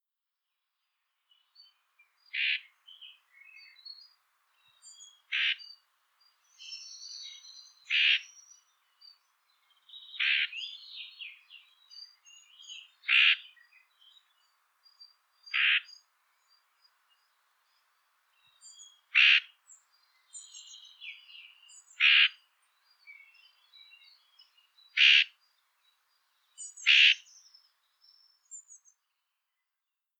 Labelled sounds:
Common Whitethroat (Curruca communis)
- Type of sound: alarm call
- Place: Blomberg, Lippe, Nordrhein-Westfalen, Germany
- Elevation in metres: 160
- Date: 2017-05-26 12:31